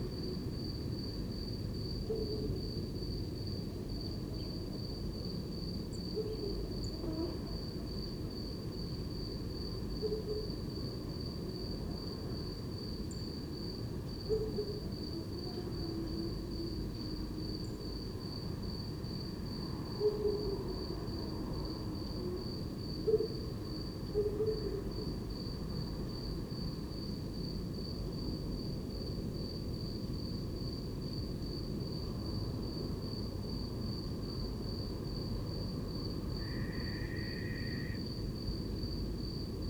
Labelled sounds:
Western Barn Owl (Tyto alba)